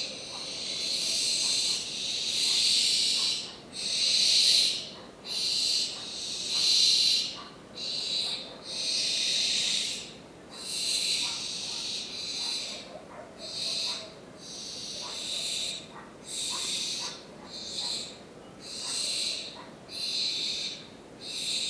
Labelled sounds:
Western Barn Owl (Tyto alba)